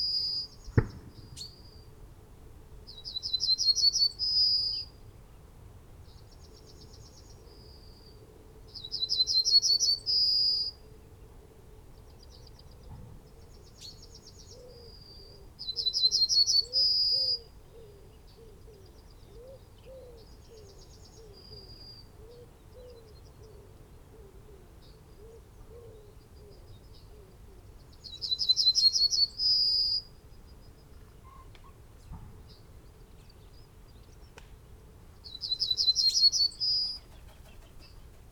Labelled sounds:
Yellowhammer (Emberiza citrinella)
- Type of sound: song